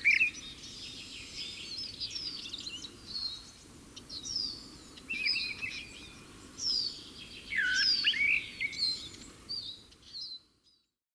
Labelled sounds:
Mistle Thrush (Turdus viscivorus)
- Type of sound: song